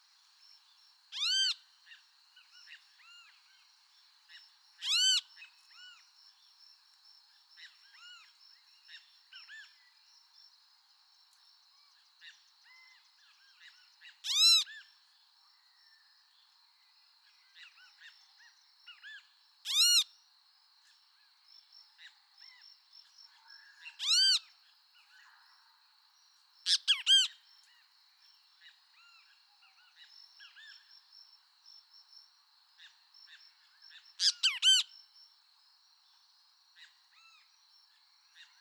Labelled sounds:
Great Kiskadee (Pitangus sulphuratus)